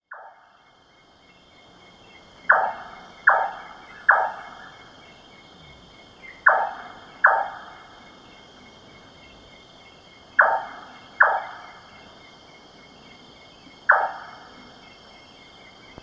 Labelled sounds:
Large-tailed Nightjar (Caprimulgus macrurus)
- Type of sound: song
- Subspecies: bimaculatus
- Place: Thikhong Substation, Thung Yai Naresuan Wildlife Sanctuary, Thailand
- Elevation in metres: 800
- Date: 2017-04-17 01:00